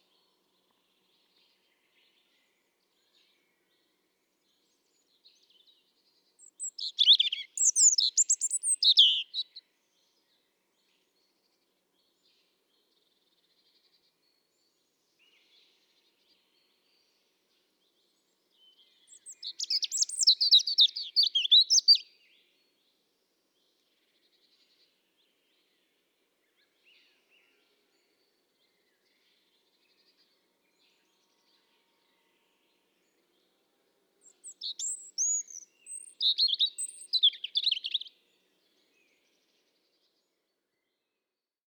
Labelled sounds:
European Robin (Erithacus rubecula)
- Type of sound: song